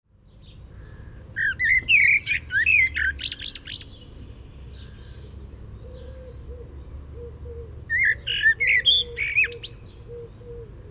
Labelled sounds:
Common Blackbird (Turdus merula)
- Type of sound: song
- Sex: male
- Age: adult
- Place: Til-Châtel, Côte-d'Or, Burgundy, France
- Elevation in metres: 260
- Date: 2020-06-07 11:30